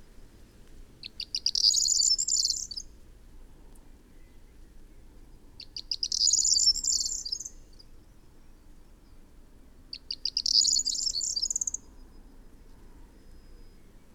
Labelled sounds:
Corn Bunting (Emberiza calandra)
- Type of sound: song